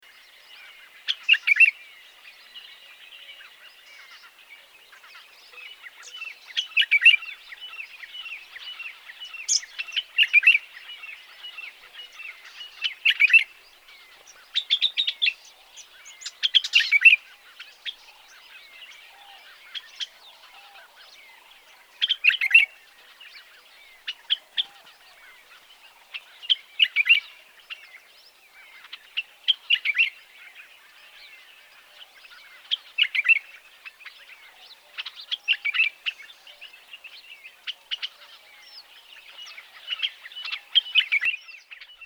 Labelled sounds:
White-eared Bulbul (Pycnonotus leucotis)
- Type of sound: song
- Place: Kutch, Gujarat, India
- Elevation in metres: 10
- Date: 2016-01-25 07:39